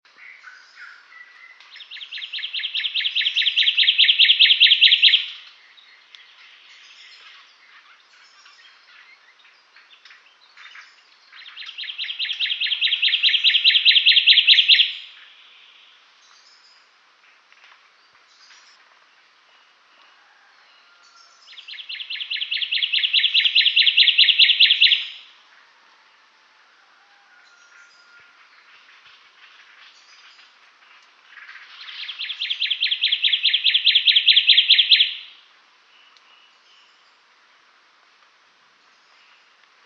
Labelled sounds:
Evergreen Forest Warbler (Bradypterus lopezi)
- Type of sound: song
- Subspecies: usambarae
- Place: Taita Hills, Chawia Forest, Kenya
- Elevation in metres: 1600
- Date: 2009-06-26